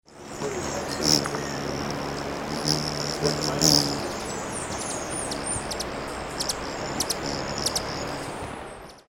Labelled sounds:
White-bellied Woodstar (Chaetocercus mulsant)
- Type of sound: call
- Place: Napo: Guango Lodge', Ecuador
- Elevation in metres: 2700